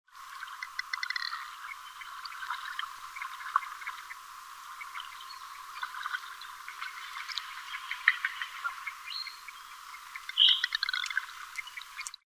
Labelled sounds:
Smew (Mergellus albellus)
- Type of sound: song
- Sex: male
- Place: Gmina Augustów (near Augustów), augustowski, podlaskie, Poland
- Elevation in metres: 120
- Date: 2019-04-09 15:00
- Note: In the flock of 13 birds, relative distance 10m